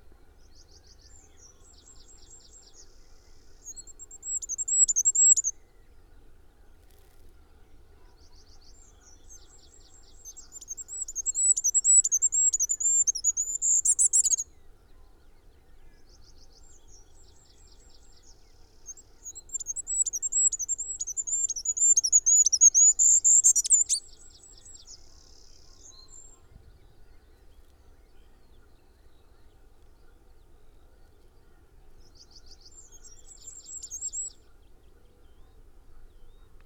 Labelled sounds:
Goldcrest (Regulus regulus)
- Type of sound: song